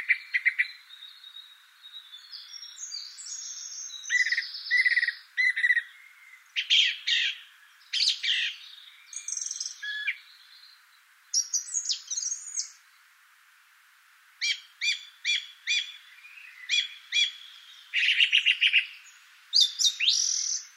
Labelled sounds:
Song Thrush (Turdus philomelos)
- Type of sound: song